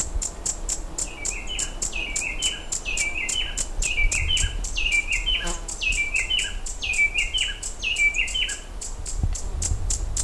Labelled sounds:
Speckled Hummingbird (Adelomyia melanogenys)
- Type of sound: call